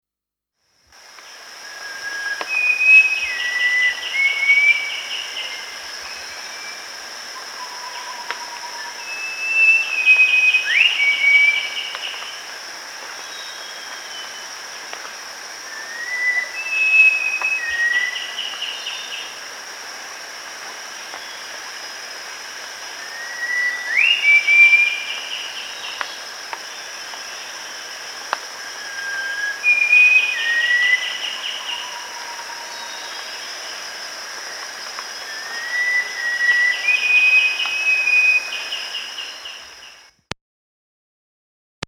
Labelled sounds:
Rufous-crowned Babbler (Malacopteron magnum)
- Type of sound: song
- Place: Danum Valley, Sabah, Borneo, Malaysia
- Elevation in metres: 280